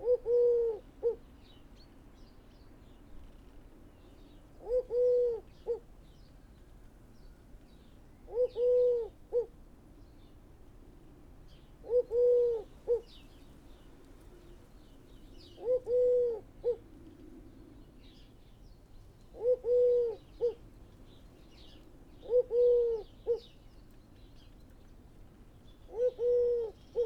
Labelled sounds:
Eurasian Collared Dove (Streptopelia decaocto)